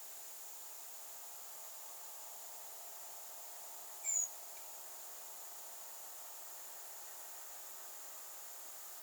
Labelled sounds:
Redwing (Turdus iliacus)
- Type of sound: aberrant, nocturnal flight call
- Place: Ida Gerhard, Netherlands
- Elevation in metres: 10
- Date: 2020-03-25 02:57